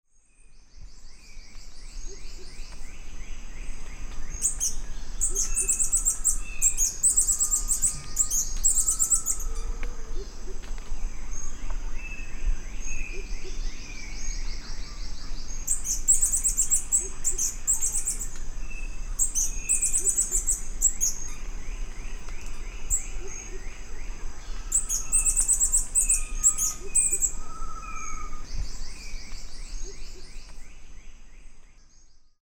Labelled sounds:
Charming Hummingbird (Polyerata decora)
- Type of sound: song
- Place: Osa Biodiversity Center, Piro, Osa, Costa Rica
- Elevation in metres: 30
- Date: 2010-04-20 05:44
- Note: Perched about 4m height